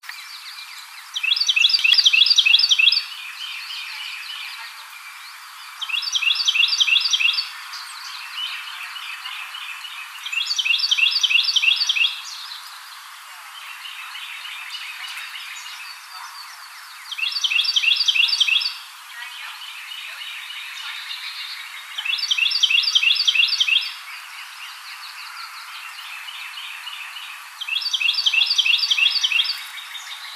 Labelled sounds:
Carolina Wren (Thryothorus ludovicianus)
- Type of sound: song
- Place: 1, Charlotte (near Charlotte), Mecklenburg, North Carolina, United States
- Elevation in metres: 190
- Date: 2013-04-25 10:30